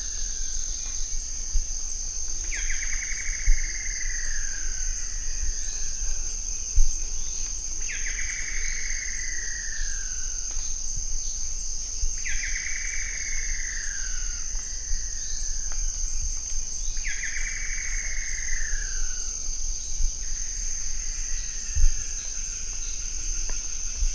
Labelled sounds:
Common Paradise Kingfisher (Tanysiptera galatea)
- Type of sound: song